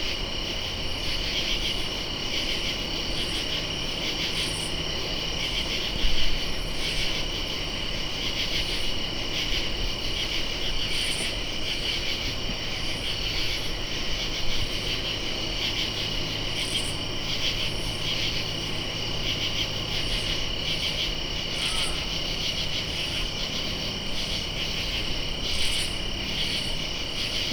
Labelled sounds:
Pine Tree Cricket (Oecanthus pini)
- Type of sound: calling song